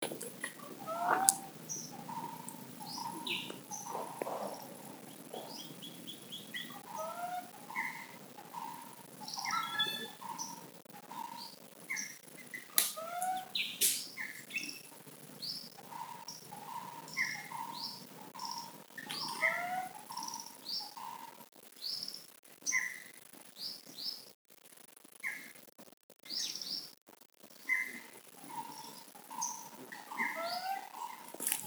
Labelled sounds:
Rufous Treepie (Dendrocitta vagabunda)
- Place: Tungareshwar Wildlife Sanctuary, Thane, Maharashtra, India
- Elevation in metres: 110
- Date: 2019-03-09 10:00